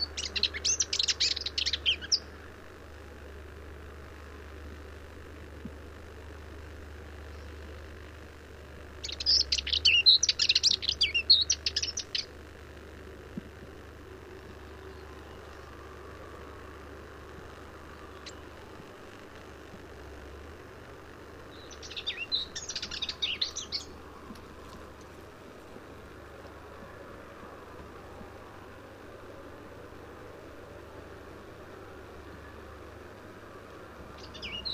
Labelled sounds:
Eastern Subalpine Warbler (Curruca cantillans)
- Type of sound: song